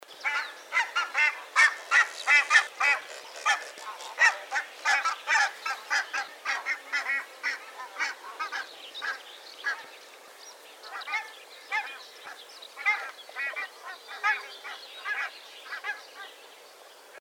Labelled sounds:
Barnacle Goose (Branta leucopsis)
- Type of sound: flight call
- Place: Matsalu National Park, Haeska, Estonia
- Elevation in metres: 0
- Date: 2018-05-13 12:00